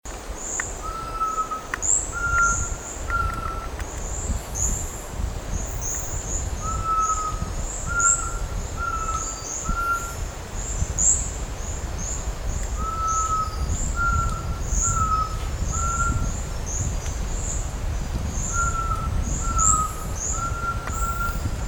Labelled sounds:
Tawny-faced Quail (Rhynchortyx cinctus)
- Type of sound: call
- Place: Altos del Torreón, Altos de Cerro Azul, Panama
- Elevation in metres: 800
- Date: 2012-08-03 10:30